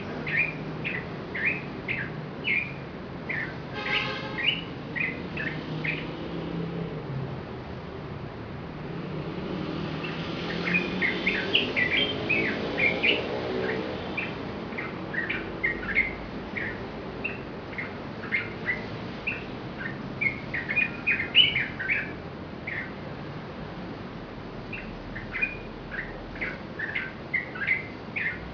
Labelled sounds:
Yellow-vented Bulbul (Pycnonotus goiavier)
- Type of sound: song